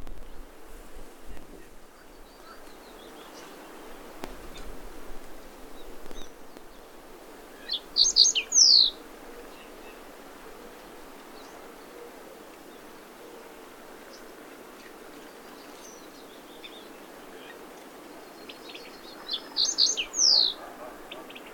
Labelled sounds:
Common Reed Bunting (Emberiza schoeniclus)
- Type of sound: song